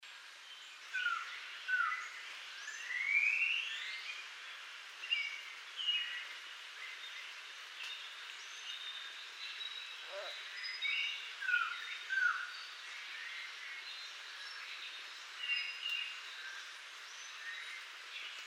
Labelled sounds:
Collared Trogon (Trogon collaris)
- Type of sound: song
- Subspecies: puella
- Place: Campamento El Triunfo, Chiapas, Mexico
- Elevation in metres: 1900
- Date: 2015-03-24 06:13